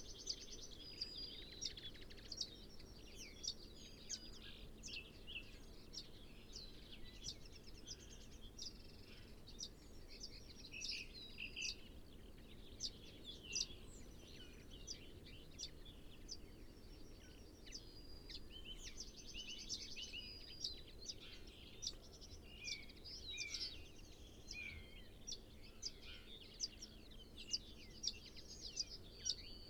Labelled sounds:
Common Linnet (Linaria cannabina)
- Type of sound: call